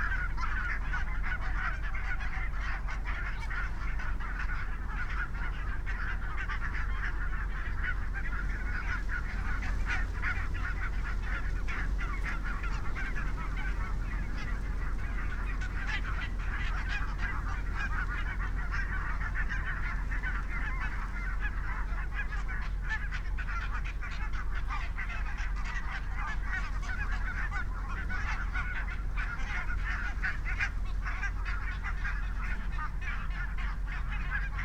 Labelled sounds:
Barnacle Goose (Branta leucopsis)